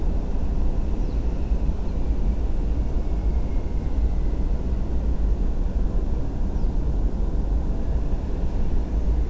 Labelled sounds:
Common Reed Bunting (Emberiza schoeniclus)
- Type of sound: nocturnal flight call
- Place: Cimetière du Père Lachaise, France
- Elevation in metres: 90
- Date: 2022-11-05 05:30